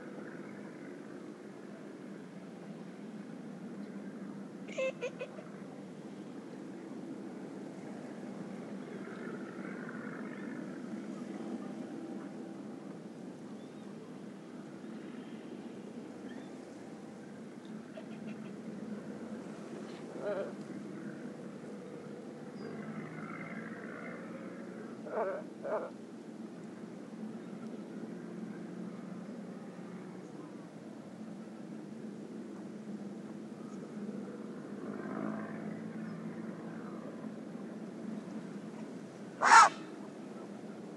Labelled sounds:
Glossy Ibis (Plegadis falcinellus)
- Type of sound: flight call